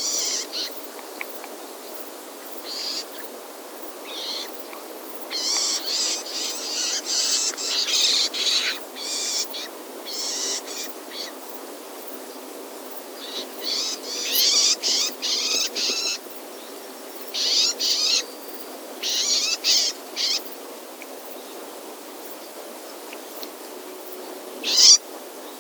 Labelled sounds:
Red-backed Shrike (Lanius collurio)
- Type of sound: begging call